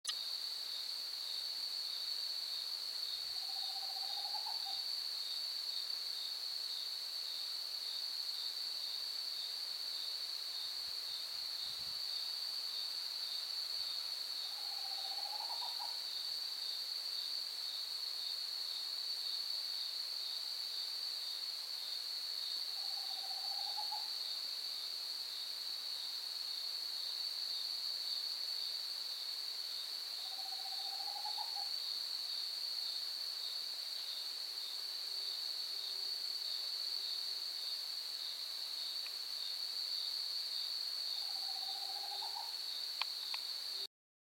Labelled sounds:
Tropical Screech Owl (Megascops choliba)
- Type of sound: song
- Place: Belo Oriente, Minas Gerais, Brazil
- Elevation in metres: 260
- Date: 2013-08-15 22:00